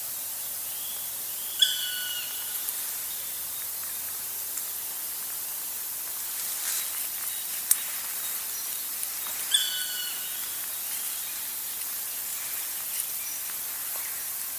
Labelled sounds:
Black Woodpecker (Dryocopus martius)